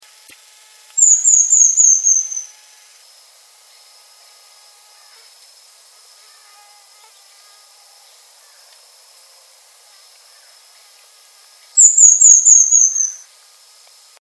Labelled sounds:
Pin-tailed Manakin (Ilicura militaris)
- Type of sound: song
- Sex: male
- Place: RPPN Vale dos Ipês, Cláudio, Minas Gerais, Brazil
- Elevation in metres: 800
- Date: 2021-01-10 10:30